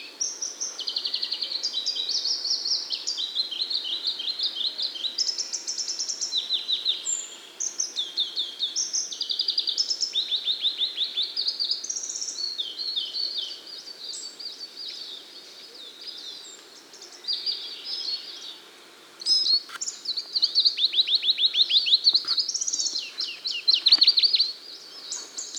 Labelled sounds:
Pallas's Leaf Warbler (Phylloscopus proregulus)